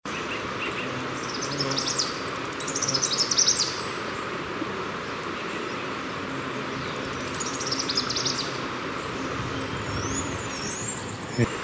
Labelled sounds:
Citrine Warbler (Myiothlypis luteoviridis)
- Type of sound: duet
- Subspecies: luteoviridis
- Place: AM Ecuador Napo: pass of Cord. de los Guacamayos
- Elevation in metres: 2300
- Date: 1990-12-11